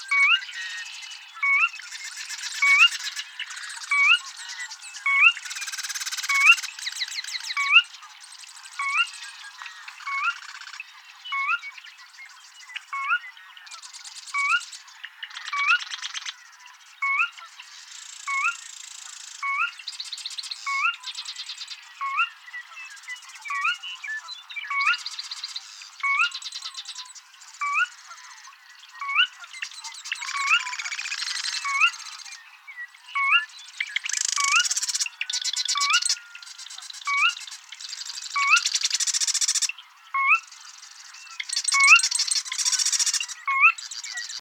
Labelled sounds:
Sora (Porzana carolina)
- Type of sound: call